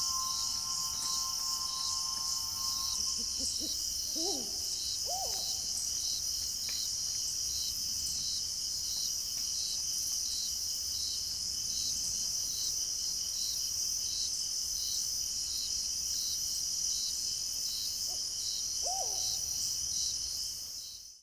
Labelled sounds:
Black-banded Owl (Strix huhula)
- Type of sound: duet